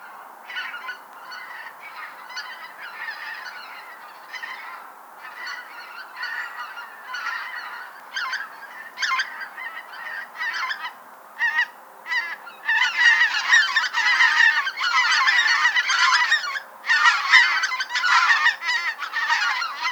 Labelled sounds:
Greater White-fronted Goose (Anser albifrons)